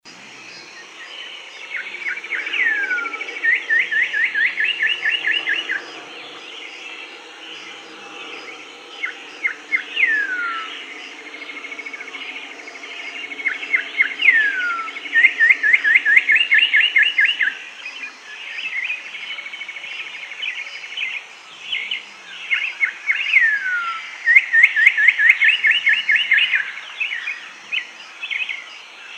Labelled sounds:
Blue-grey Saltator (Saltator coerulescens)
- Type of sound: song
- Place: Rio Cuchichá, Parque Estadual Chandless, Manoel Urbano, Acre, Brazil
- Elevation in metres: 190
- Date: 2008-02-23 5:20
- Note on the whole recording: DCB 609-1